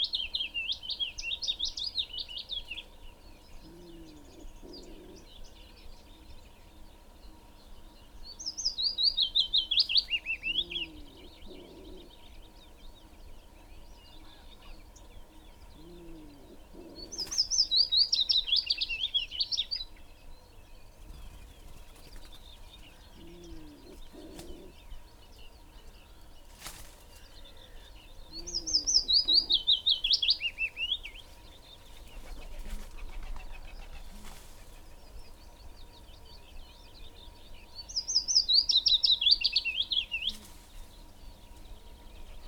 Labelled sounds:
Willow Warbler (Phylloscopus trochilus)
- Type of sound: song